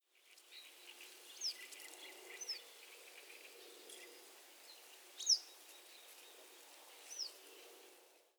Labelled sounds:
Western Yellow Wagtail (Motacilla flava)
- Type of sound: flight call
- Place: Tychy, Tychy, śląskie, Poland
- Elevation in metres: 260
- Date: 2020-05-12 19:24